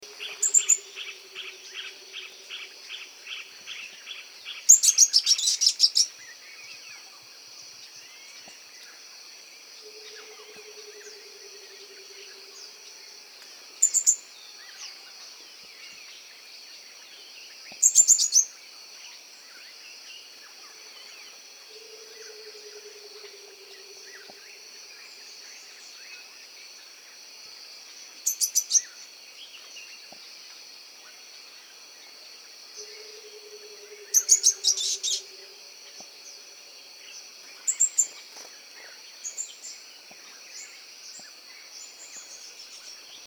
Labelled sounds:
White-tailed Blue Flycatcher (Elminia albicauda)
- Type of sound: call
- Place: Dzalamyama - s of lodge nr dambo, Central Region, Malawi
- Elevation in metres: 1200
- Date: 2015-12-12 06:20